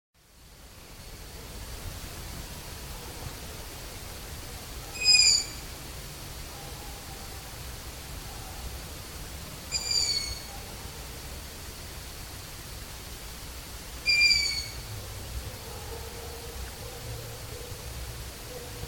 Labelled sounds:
Long-eared Owl (Asio otus)
- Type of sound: begging call
- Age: juvenile
- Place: Borovata gora, Strelcha, Pazardzhik Province, Bulgaria
- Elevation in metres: 480
- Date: 2015-06-03 21:30